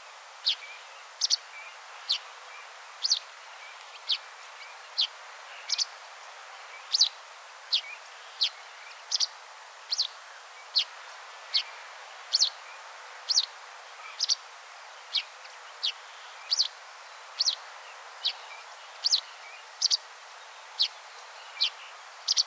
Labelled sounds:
White Wagtail (Motacilla alba)
- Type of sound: call